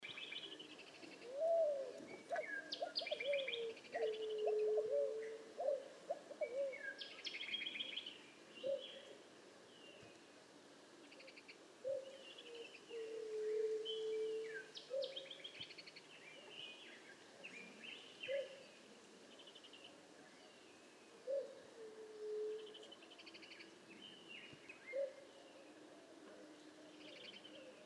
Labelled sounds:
Red-billed Pigeon (Patagioenas flavirostris)
- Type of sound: song
- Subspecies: restricta
- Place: Parque La Colorada, Álamos, Sonora, Mexico
- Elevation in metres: 400
- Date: 2018-07-25 08:18